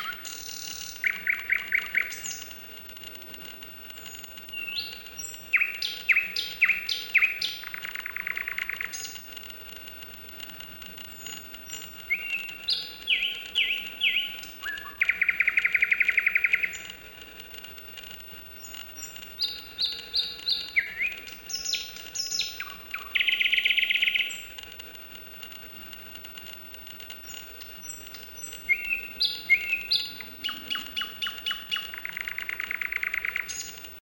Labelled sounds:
Thrush Nightingale (Luscinia luscinia)
- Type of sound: song